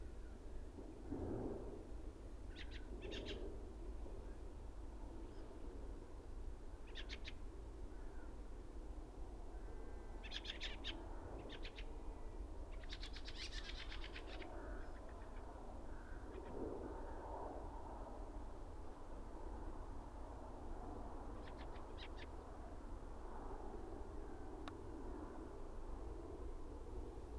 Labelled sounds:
Fieldfare (Turdus pilaris)
- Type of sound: call, flight call
- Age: adult
- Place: Ryedale District (near Helperthorpe), North Yorkshire, England, United Kingdom
- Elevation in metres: 90
- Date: 2022-01-06 07:54